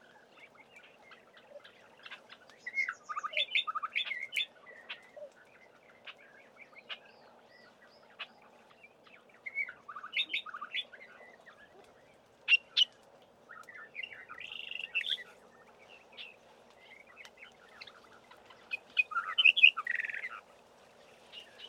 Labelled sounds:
Lesser Swamp Warbler (Acrocephalus gracilirostris)
- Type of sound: song